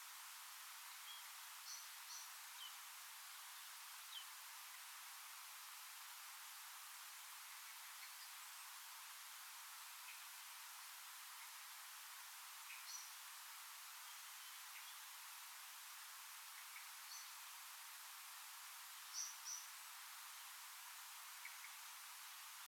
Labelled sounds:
Common Blackbird (Turdus merula)